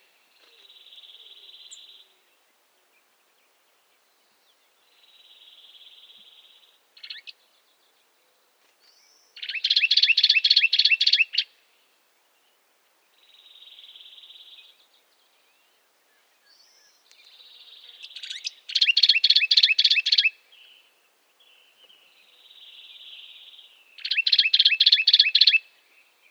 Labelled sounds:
Juniper Titmouse (Baeolophus ridgwayi)
- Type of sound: song